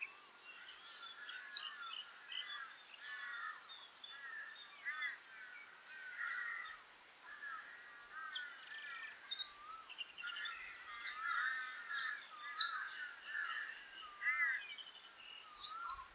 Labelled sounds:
White-throated Kingfisher (Halcyon smyrnensis)
- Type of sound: call
- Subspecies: perpulchra
- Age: adult
- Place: Benchakitti Park (near Bangkok), Khlong Toei, Krung Thep Maha Nakhon, Thailand
- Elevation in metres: 0
- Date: 2023-12-31 16:36